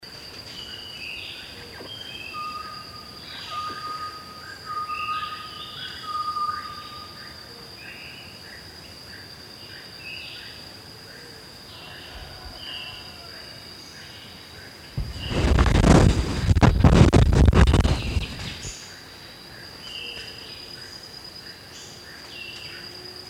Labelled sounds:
Grey Tinamou (Tinamus tao)
- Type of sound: song
- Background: Ramphastos sulfuratus? (song), Turdus flavipes (song), unidentified (call)
- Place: Magdalena: San Lorenzo ridge, Sierra Nevada de Santa Marta, Colombia
- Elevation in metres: 1775
- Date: 2007-02-11 18:00
- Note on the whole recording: Humid forest. Krabbe (2008) cut 2. Tape reference: B 324-340